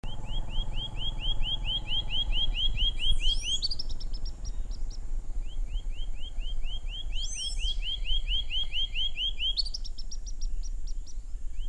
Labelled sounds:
Grey-chested Greenlet (Hylophilus semicinereus)
- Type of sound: song
- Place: Itaituba, Para, Brazil
- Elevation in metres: 180
- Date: 2011-12-03 09:30